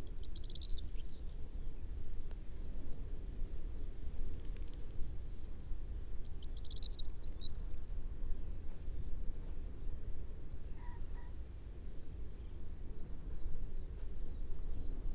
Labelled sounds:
Corn Bunting (Emberiza calandra)
- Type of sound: song